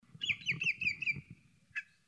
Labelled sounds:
Great-tailed Grackle (Quiscalus mexicanus)
- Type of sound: song
- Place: Patagonia State Park, Patagonia, Arizona, United States
- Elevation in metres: 1200
- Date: 2013-05-09 09:00